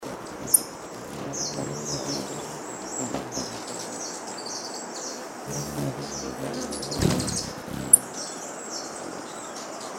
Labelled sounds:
Buff-tailed Coronet (Boissonneaua flavescens)
- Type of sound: call
- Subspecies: tinochlora
- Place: Tandayapa Bird Lodge, Tandayapa Valley, Pichincha, Ecuador
- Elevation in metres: 1750
- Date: 2007-03-02 17:57